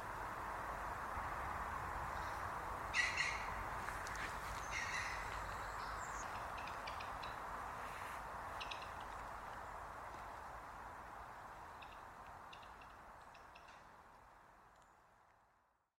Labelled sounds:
European Green Woodpecker (Picus viridis)